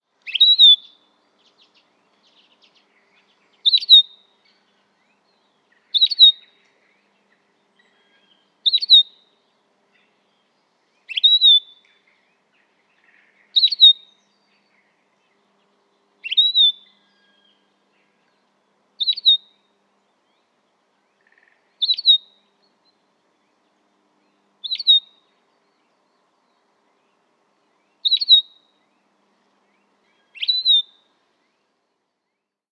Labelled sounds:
Pine Grosbeak (Pinicola enucleator)
- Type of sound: call
- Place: Baggböle, Umeå, Västerbottens län, Sweden
- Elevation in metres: 10
- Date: 2022-01-24 09:00